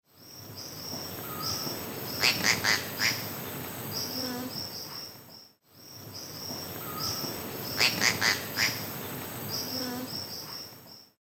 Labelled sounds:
Masked Tityra (Tityra semifasciata)
- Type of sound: call, excited calls
- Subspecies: nigriceps
- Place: Esmeraldas: Trinidad, Rio Cayapas, Ecuador
- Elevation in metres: 40